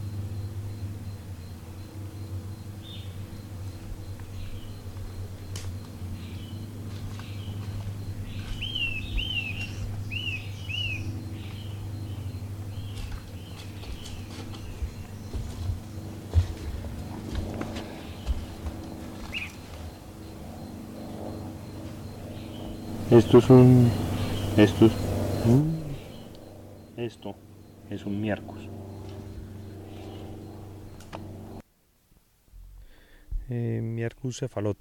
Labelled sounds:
Pale-edged Flycatcher (Myiarchus cephalotes)